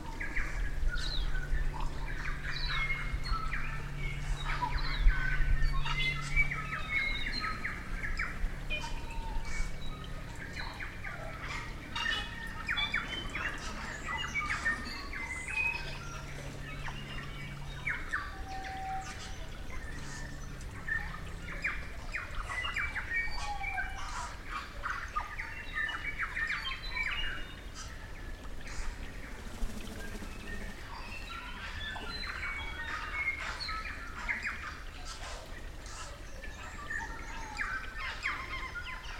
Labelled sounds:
New Zealand Bellbird (Anthornis melanura)
- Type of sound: song